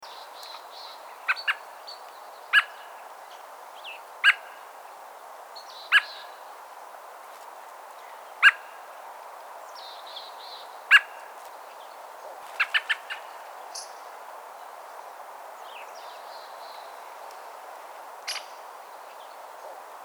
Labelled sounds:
American Robin (Turdus migratorius)
- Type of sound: call
- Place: Mt Pinos, Ventura County, California, United States
- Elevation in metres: 2700
- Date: 2015-05-05 16:20